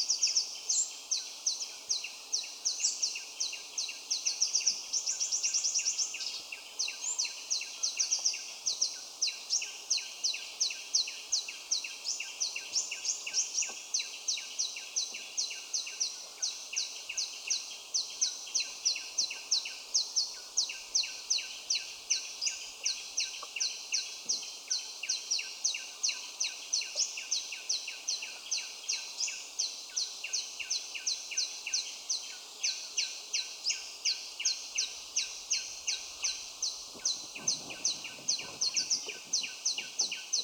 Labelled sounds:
Olive-backed Sunbird (Cinnyris jugularis)
- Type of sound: call
- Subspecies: flammaxillaris
- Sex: female, male
- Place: Khlong Suan, Khlong Saeng Wildlife Sanctuary, Suratthani Province, Thailand
- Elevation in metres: 110
- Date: 2016-04-10 08:45
- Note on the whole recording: Significant interference from Pin-striped Tit-Babbler, which makes a similar call on a lower scale